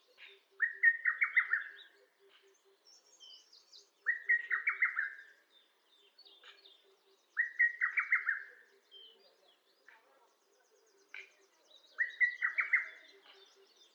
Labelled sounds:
Lesser Cuckoo (Cuculus poliocephalus)
- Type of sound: song